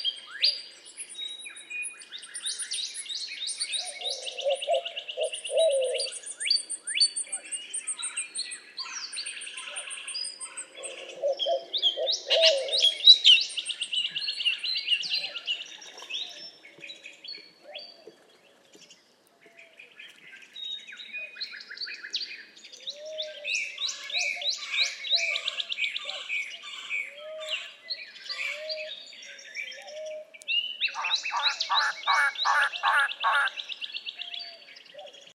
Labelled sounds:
Elegant Trogon (Trogon elegans)
- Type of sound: song